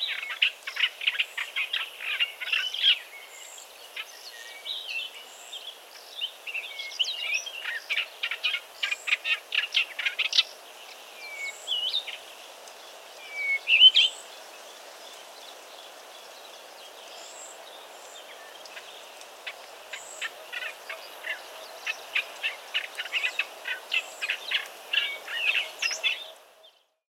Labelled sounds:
Olive-tree Warbler (Hippolais olivetorum)
- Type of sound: song